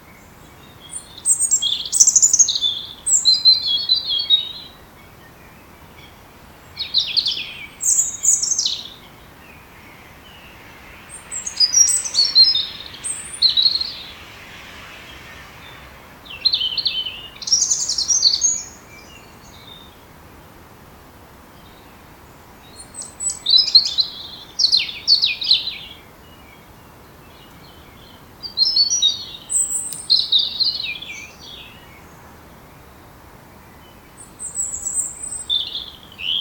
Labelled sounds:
European Robin (Erithacus rubecula)
- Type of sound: song